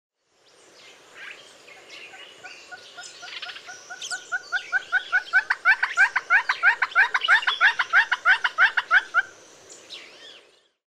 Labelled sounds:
Western Red-billed Hornbill (Tockus kempi)
- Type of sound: call
- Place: Kuloro, Kombo East, West Coast Region, Gambia
- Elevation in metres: 10
- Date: 2018-06-17 14:30